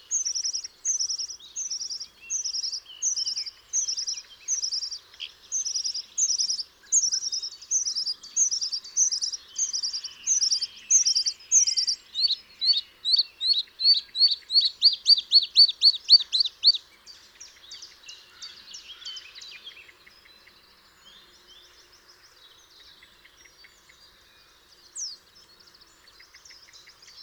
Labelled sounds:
Bluethroat (Luscinia svecica)
- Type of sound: song